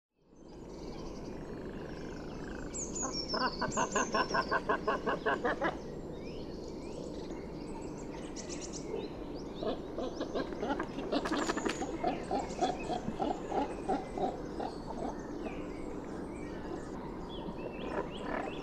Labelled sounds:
Great Cormorant (Phalacrocorax carbo)
- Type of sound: call
- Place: Broek De Naeyer (near Willebroek), Antwerpen, Vlaanderen, Belgium
- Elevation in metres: 0
- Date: 2021-02-28 07:45
- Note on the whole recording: Calls at a colony